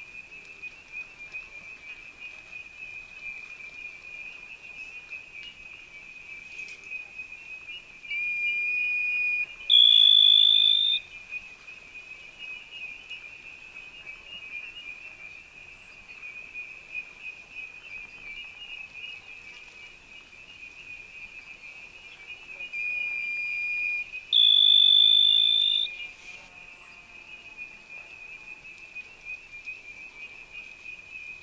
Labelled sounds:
Paramo Seedeater (Catamenia homochroa)
- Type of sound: song